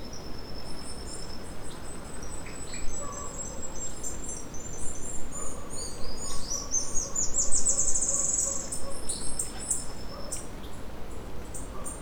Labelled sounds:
Rufous-rumped Antwren (Euchrepomis callinota)
- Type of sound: song